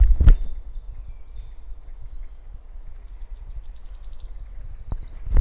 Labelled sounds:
Wood Warbler (Phylloscopus sibilatrix)
- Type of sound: song
- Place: Gmina Osieczna (near Osieczna), leszczyński, wielkopolskie, Poland
- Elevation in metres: 100
- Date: 2017-04-23 08:30